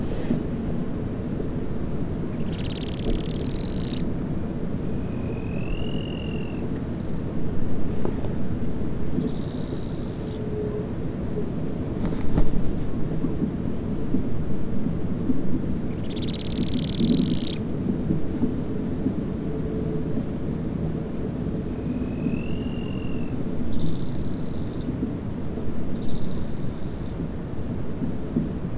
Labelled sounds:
Streak-backed Canastero (Asthenes wyatti)
- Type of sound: song
- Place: Keara, La Paz, BO, Bolivia
- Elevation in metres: 3850
- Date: 2006-10-01 06:30